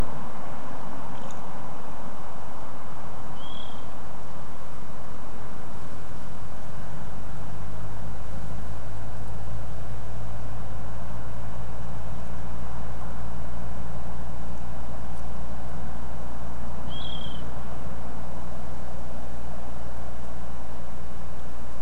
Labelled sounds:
Water Rail (Rallus aquaticus)
- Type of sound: nocturnal flight call
- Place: Derrynafinnia, County Cork, Ireland
- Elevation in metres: 0
- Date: 2021-07-08 00:00